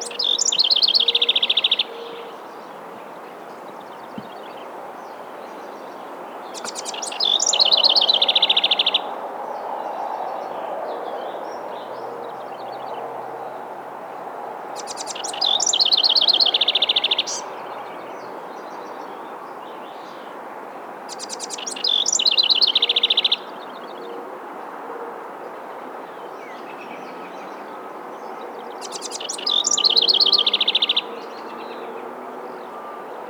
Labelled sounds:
House Wren (Troglodytes aedon)
- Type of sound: song